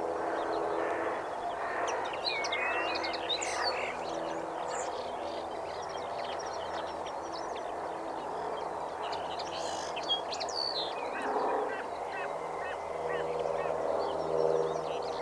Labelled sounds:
Common Linnet (Linaria cannabina)
- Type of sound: song